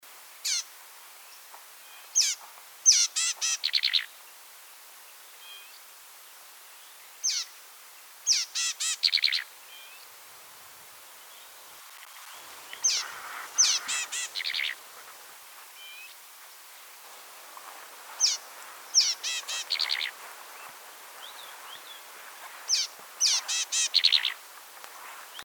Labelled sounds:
Rattling Cisticola (Cisticola chiniana)
- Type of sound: song
- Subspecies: victoria
- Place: near Oloololo Gate, Masai Mara, Narok County, Kenya
- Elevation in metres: 1700
- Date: 2018-11-26 08:26